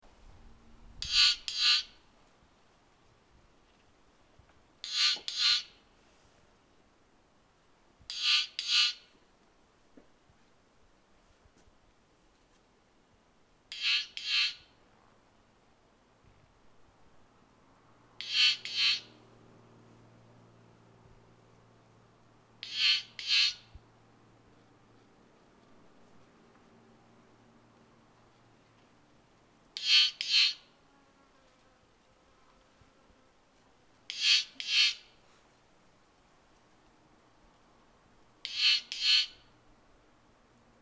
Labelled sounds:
Inca Jay (Cyanocorax yncas)
- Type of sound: call
- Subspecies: yncas
- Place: Abra Patricia, Peru
- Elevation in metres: 2300
- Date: 2009-07-05 16:00